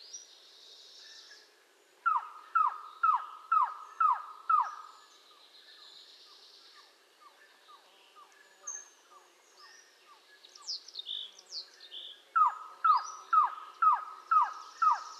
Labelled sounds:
Mountain Trogon (Trogon mexicanus)
- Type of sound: song